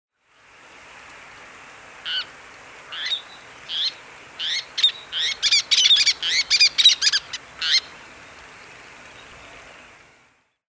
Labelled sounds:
Least Tern (Sternula antillarum)
- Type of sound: flight call
- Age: adult
- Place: J Street Marina, Chula Vista, San Diego Co, California, United States
- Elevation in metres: 0
- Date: 2020-05-13 07:08